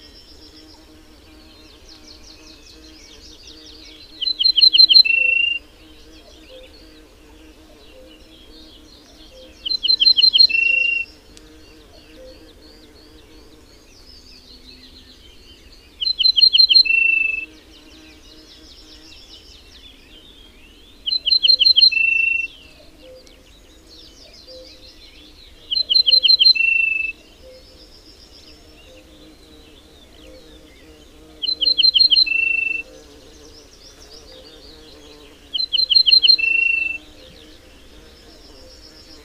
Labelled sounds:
Ortolan Bunting (Emberiza hortulana)
- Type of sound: song